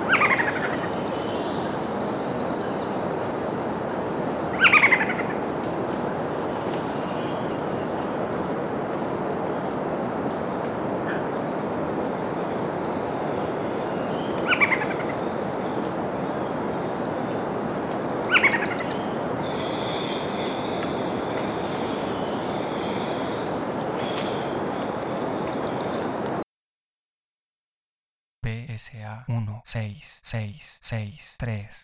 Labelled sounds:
Golden-headed Quetzal (Pharomachrus auriceps)
- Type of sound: call